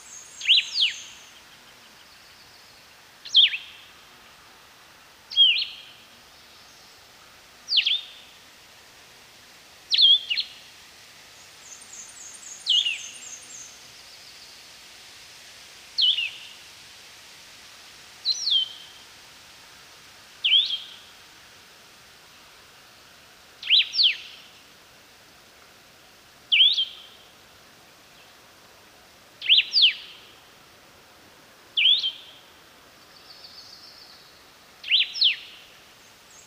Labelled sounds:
Blue-headed Vireo (Vireo solitarius)
- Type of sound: song